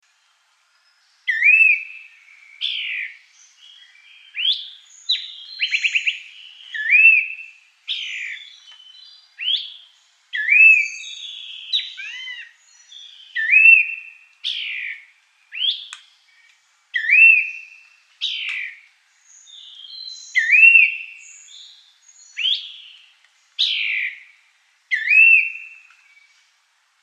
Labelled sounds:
Streaked Wren-Babbler (Gypsophila brevicaudata)
- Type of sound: song
- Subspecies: stevensi
- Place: Cuc Phuong National Park, Vietnam
- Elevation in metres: 500
- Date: 2010-03-19